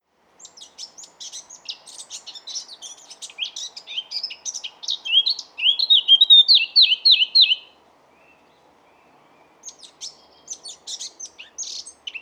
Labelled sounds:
Eurasian Blackcap (Sylvia atricapilla)
- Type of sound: song
- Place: Cordes-sur-Ciel, Tarn, Occitanie, France
- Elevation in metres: 280
- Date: 2021-04-26 13:35